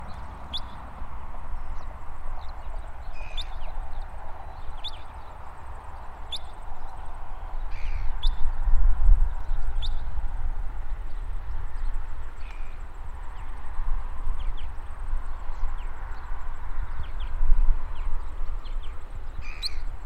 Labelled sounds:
Double-banded Plover (Charadrius bicinctus)
- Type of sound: alarm call
- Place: Omarama, Waitaki District, Canterbury, New Zealand
- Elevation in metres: 400
- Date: 2018-01-22 07:30